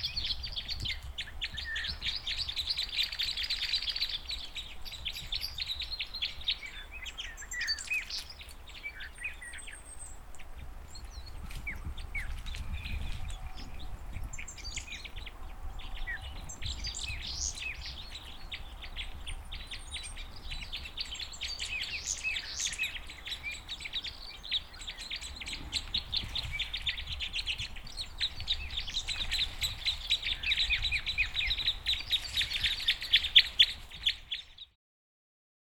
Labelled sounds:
Red Crossbill (Loxia curvirostra)